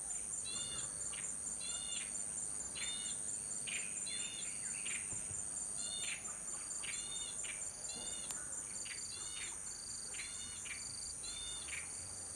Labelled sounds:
Yellow-bellied Prinia (Prinia flaviventris)
- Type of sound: call
- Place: Panjia, Danzhou, Hainan, China
- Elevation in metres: 130
- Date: 2023-03-16 16:00